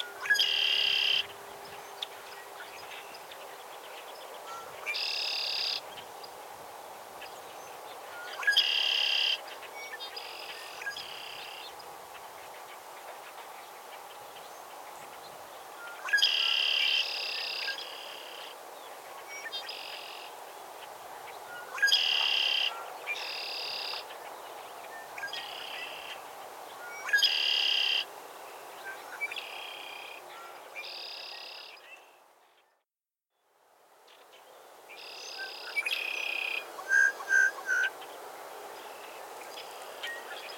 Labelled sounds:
Red-winged Blackbird (Agelaius phoeniceus)
- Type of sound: song